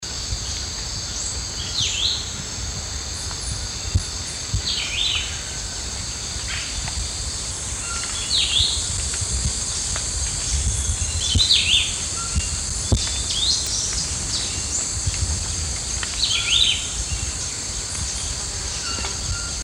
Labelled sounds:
Dusky-capped Greenlet (Pachysylvia hypoxantha)
- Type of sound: call
- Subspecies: fuscicapillus
- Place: Orellana: 'Maxus' road km 37 (27 km SSE Pompeya), Ecuador
- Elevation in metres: 250
- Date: 1994-11-03